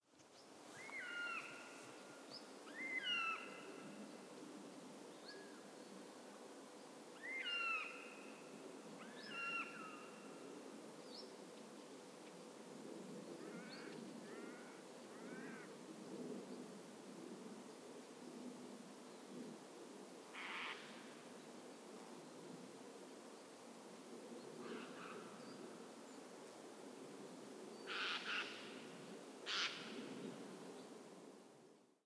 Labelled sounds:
Eurasian Jay (Garrulus glandarius)
- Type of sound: call
- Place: Gmina Wyry (near Wyry), Powiat mikołowski, Śląskie, Poland
- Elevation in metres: 260
- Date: 2020-09-24 07:00
- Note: Mixed forest, high pass filter 600 Hz, 12 dB, MKE 600, ZOOM H5